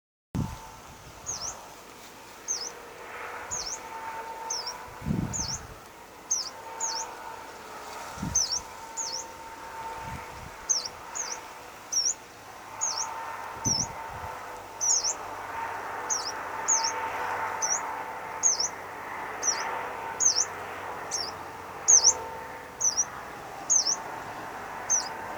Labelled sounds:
Yellow-browed Warbler (Phylloscopus inornatus)
- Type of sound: call
- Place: North Town Rd End (S-bound) (near Virkie), Shetland Islands, Scotland, United Kingdom
- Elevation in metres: 70
- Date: 2015-10-01 07:30
- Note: Two birds calling to each other